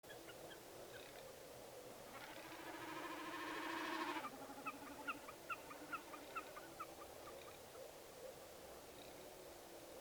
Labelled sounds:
Common Snipe (Gallinago gallinago)
- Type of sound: call, song
- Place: Ryndino, Tsivil'skiy Rayon, Chuvashia Republic, Russian Federation
- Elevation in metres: 60
- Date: 2023-04-18 20:00